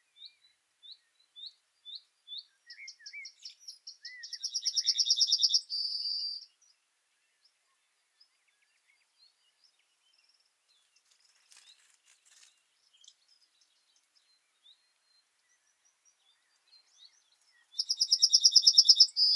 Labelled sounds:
Yellowhammer (Emberiza citrinella)
- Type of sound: song